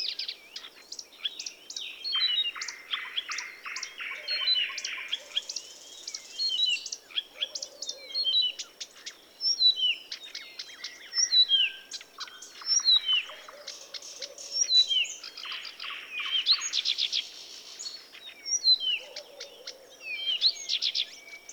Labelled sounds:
Blyth's Reed Warbler (Acrocephalus dumetorum)